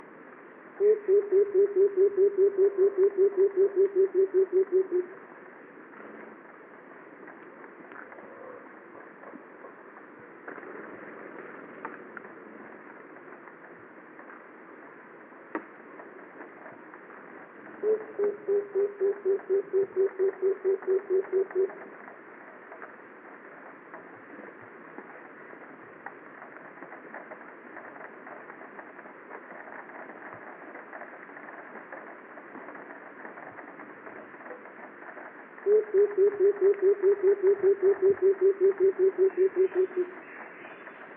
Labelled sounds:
White-mantled Barbet (Capito hypoleucus)
- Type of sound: song
- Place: Reinita Cielo Azul ProAves Reserve, Santander, Colombia
- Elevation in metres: 1500
- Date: 2016-12-25 13:30